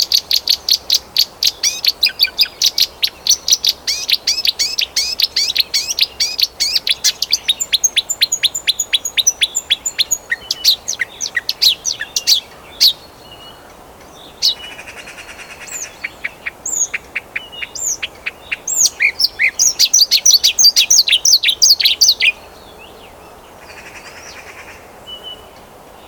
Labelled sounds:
Marsh Warbler (Acrocephalus palustris)
- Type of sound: song